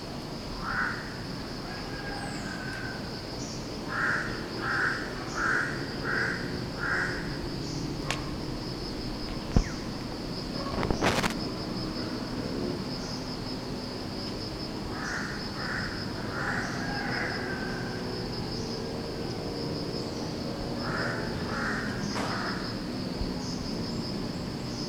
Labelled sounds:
Large-billed Crow (Corvus macrorhynchos)
- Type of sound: call